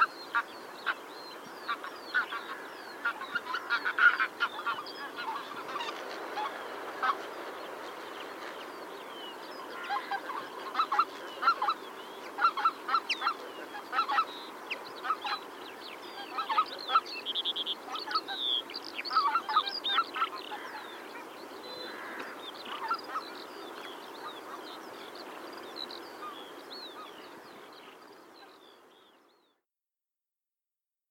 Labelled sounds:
Greater White-fronted Goose (Anser albifrons)